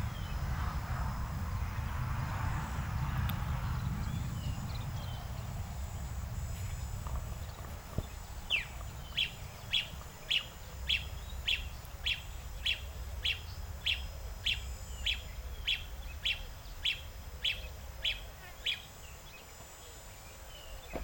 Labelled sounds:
Lesser Honeyguide (Indicator minor)
- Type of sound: call